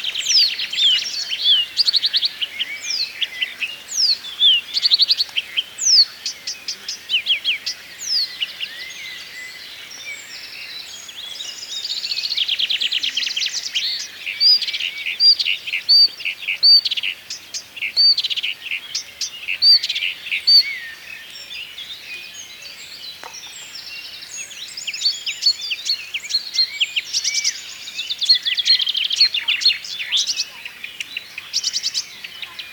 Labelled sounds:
Blyth's Reed Warbler (Acrocephalus dumetorum)
- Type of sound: song